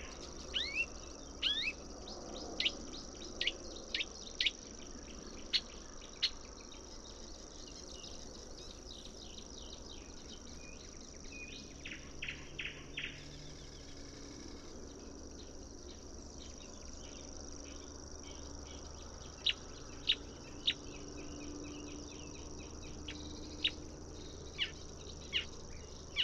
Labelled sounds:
Marsh Warbler (Acrocephalus palustris)